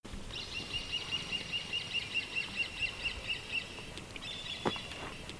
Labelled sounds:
Brown-hooded Kingfisher (Halcyon albiventris)
- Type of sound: call
- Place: Port Alfred, Western District, Eastern Cape, South Africa
- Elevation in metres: 30
- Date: 2016-06-16 17:30
- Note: Bird seen and heard calling from a river bank